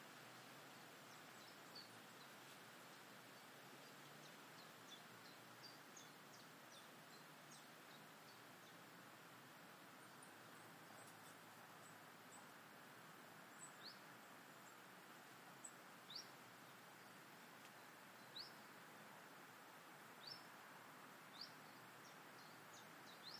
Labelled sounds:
Common Chiffchaff (Phylloscopus collybita)
- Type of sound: call, song
- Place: Bobingen / Schwettinger -in Bayern, Germany
- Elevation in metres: 516
- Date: 2019-09-29